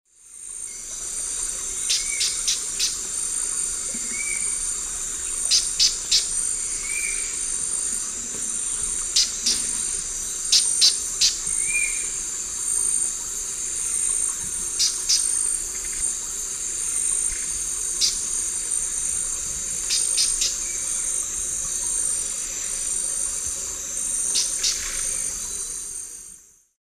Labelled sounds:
Wedge-billed Woodcreeper (Glyphorynchus spirurus)
- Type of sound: call
- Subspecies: castelnaudii
- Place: Sucumbíos: 'Sacha Lodge', n bank Río Napo, Ecuador
- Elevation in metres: 220